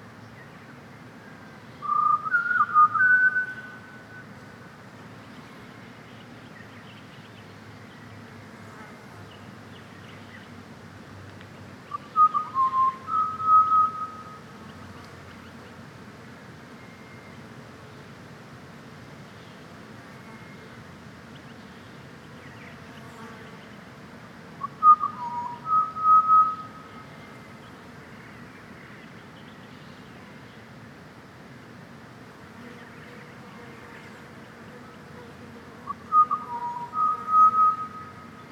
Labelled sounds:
Pied Butcherbird (Cracticus nigrogularis)
- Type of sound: dawn song